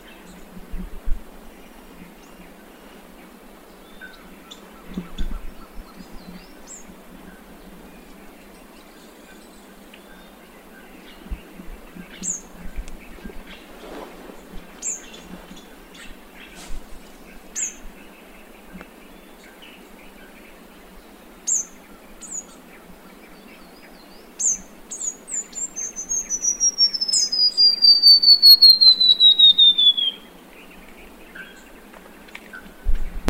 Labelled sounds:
White-rimmed Warbler (Myiothlypis leucoblephara)